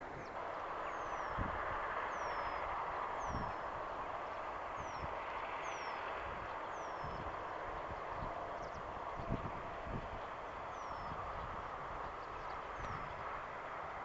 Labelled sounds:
Eurasian Penduline Tit (Remiz pendulinus)
- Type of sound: call
- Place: Novocheboksarsk, Russian Federation
- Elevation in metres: 70
- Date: 2013-08-09 07:30